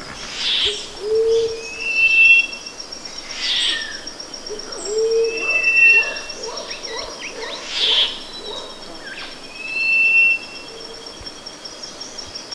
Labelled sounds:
Chestnut-bellied Monarch (Monarcha castaneiventris)
- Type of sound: call